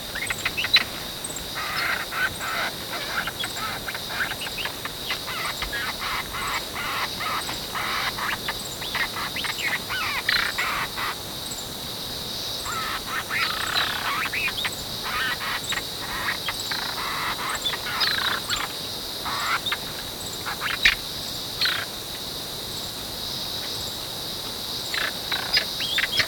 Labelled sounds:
Ashy-headed Laughingthrush (Argya cinereifrons)
- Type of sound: call